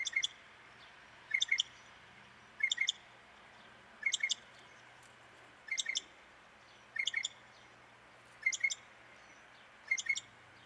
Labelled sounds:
Loggerhead Shrike (Lanius ludovicianus)